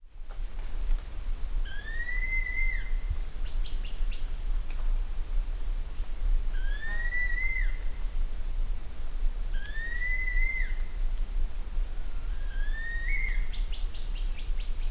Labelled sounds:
Rufous-tailed Flatbill (Ramphotrigon ruficauda)
- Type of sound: flight call, song
- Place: Cabo Frio camp -- Biological Dynamics of Forest Fragments Project, Brazil
- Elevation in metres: 130
- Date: 2018-06-29 08:56